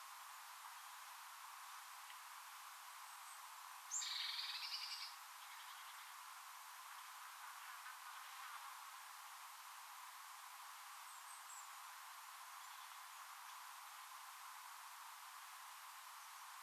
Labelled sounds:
Eurasian Blue Tit (Cyanistes caeruleus)
- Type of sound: alarm